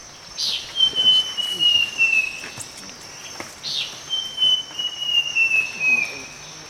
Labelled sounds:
Moustached Babbler (Malacopteron magnirostre)
- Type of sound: song
- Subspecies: cinereocapilla
- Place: Sabah; Danum Valley Conservation Area, Malaysia
- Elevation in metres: 550
- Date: 2018-02-23 07:00